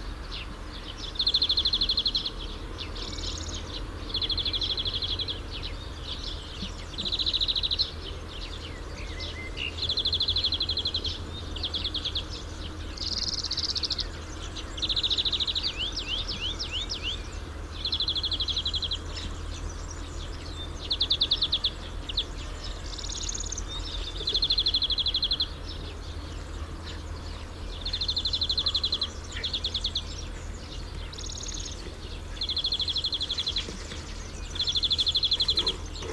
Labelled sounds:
European Greenfinch (Chloris chloris)
- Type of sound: song